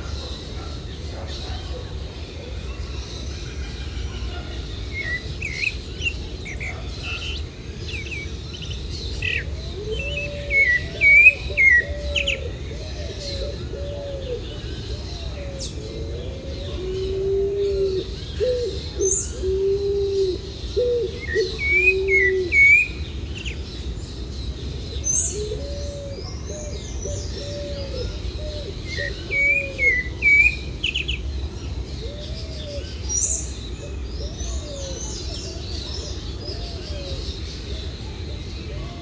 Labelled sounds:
Rufous-bellied Thrush (Turdus rufiventris)
- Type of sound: song